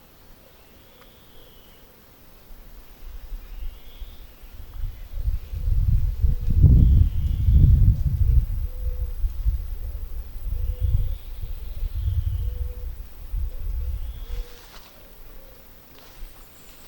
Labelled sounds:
Green-breasted Mango (Anthracothorax prevostii)
- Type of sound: flight song